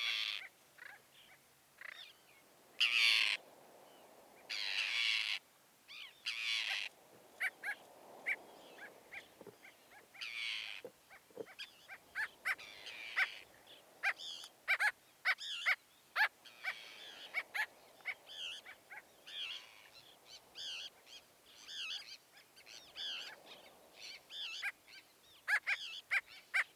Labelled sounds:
Bridled Tern (Onychoprion anaethetus)
- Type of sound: flight call